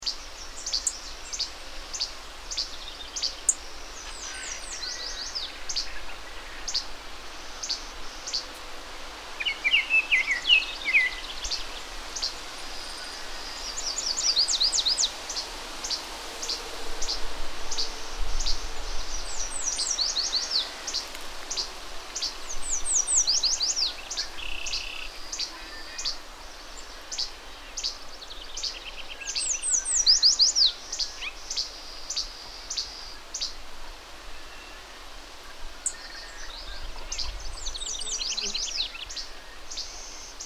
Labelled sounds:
Least Flycatcher (Empidonax minimus)
- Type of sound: song
- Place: 3 km south of Fishing Lake, SK, Canada
- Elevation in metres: 3
- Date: 2013-06-04 09:30